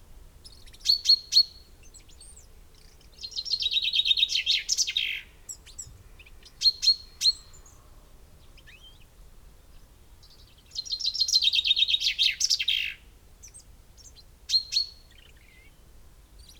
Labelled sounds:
Common Chaffinch (Fringilla coelebs)